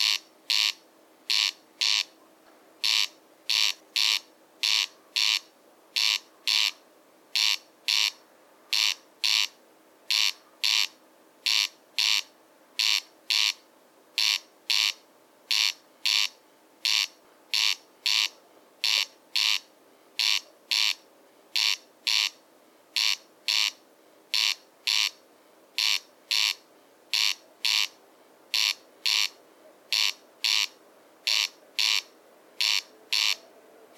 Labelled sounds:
Corn Crake (Crex crex)
- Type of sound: song